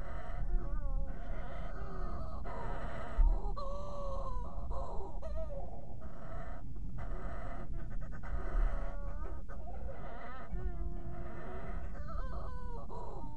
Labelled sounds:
Yelkouan Shearwater (Puffinus yelkouan)